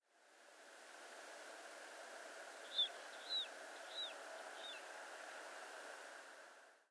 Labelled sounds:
Water Rail (Rallus aquaticus)
- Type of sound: flight call, nocturnal flight call
- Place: Tychy Hetmańska (near Tychy), Tychy, śląskie, Poland
- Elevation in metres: 260
- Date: 2020-04-18 20:54
- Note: Nocturnal recording in the city, high pass filter 2000 Hz 6 dB, ZOOM H1n. Similar to XC507714